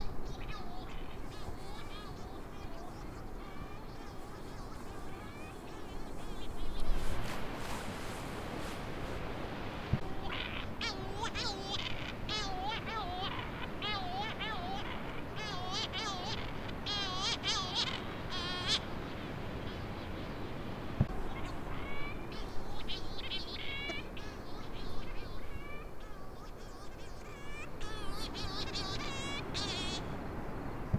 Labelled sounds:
Cory's Shearwater (Calonectris borealis)
- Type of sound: nocturnal flight call, song
- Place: Fajã da Serreta, Angra do Heroísmo, Azores, Portugal
- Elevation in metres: 50
- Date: 2022-04-30 20:26